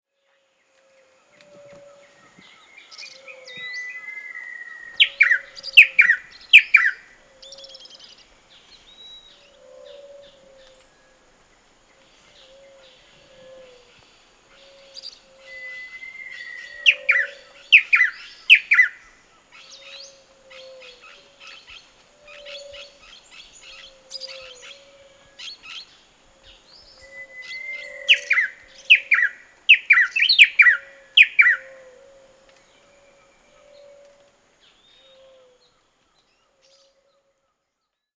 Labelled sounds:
Buff-breasted Wren (Cantorchilus leucotis)
- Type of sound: song
- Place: French Guiana Awala-Yalimapo, Coswine, French Guiana
- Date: 2010-10-31